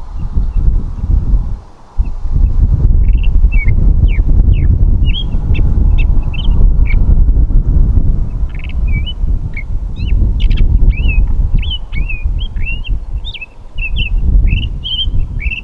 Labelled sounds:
Ant-eating Chat (Myrmecocichla formicivora)
- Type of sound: call